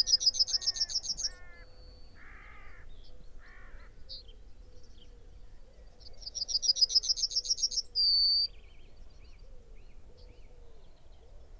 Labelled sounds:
Yellowhammer (Emberiza citrinella)
- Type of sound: song